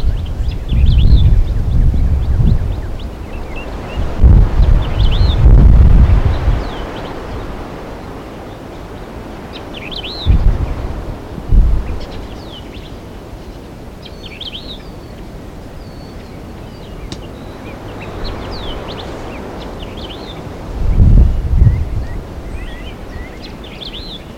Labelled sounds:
White-eyed Vireo (Vireo griseus)
- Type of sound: song